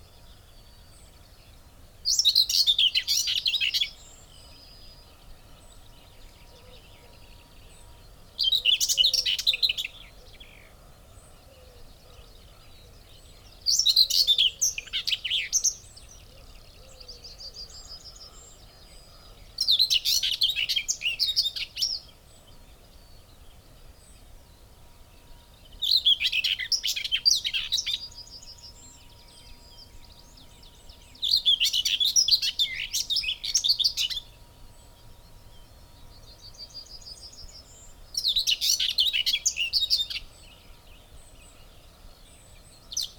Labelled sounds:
Common Whitethroat (Curruca communis)
- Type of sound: song